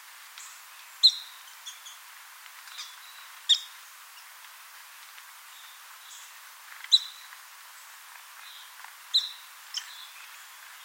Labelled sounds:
Orange-banded Flycatcher (Nephelomyias lintoni)
- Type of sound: call
- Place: Zamora-Chinchipe: Tapichalaca reserve, Ecuador
- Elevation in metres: 2500
- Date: 2015-07-18 09:30